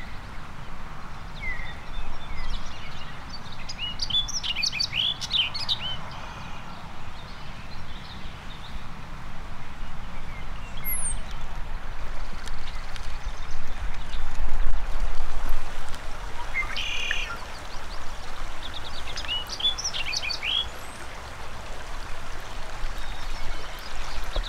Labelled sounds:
Orchard Oriole (Icterus spurius)
- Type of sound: song